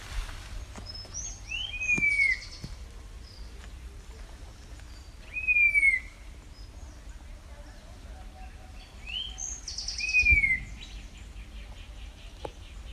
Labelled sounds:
Chestnut-sided Shrike-Vireo (Vireolanius melitophrys)
- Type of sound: song
- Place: Valle de Bravo, Valle de Bravo, Estado de México, Mexico
- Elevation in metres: 1900
- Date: 2021-08-28 10:30